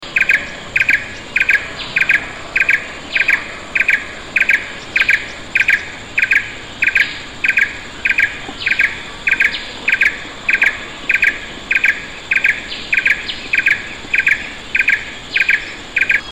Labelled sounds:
Blue-eared Barbet (Psilopogon duvaucelii)
- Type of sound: song
- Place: Pinang Jatus, Gunung Lumut Protection Forest, East Kalimantan, Borneo, Indonesia
- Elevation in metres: 75
- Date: 2005-01-23
- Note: Along road to Belimbing